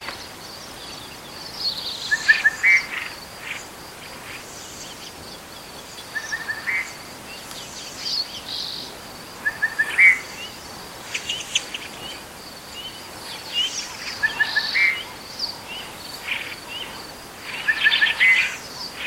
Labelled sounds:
Bokmakierie (Telophorus zeylonus)
- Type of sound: song
- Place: Rietvlei nr 2, Montagu, Western Cape, South Africa
- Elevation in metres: 440
- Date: 2017-09-03 16:06
- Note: bokmakiekrr song phrase Not a great recording, will persevere for something better